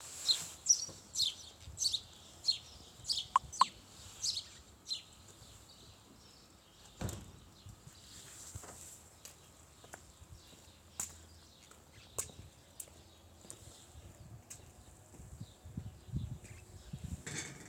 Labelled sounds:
House Sparrow (Passer domesticus)
- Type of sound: song
- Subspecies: domesticus
- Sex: female, male
- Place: Gmina Kęty (near Kęty), Powiat oświęcimski, Małopolskie, Poland
- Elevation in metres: 280
- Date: 2022-10-21 14:06
- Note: male singing and then mating with a female. Maybe 1cy birds training mating (it was described in Passer sp)